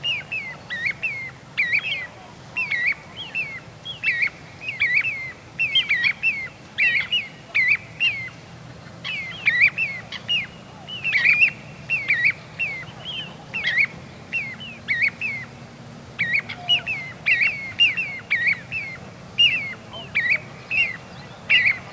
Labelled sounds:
Little Ringed Plover (Charadrius dubius)
- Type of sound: call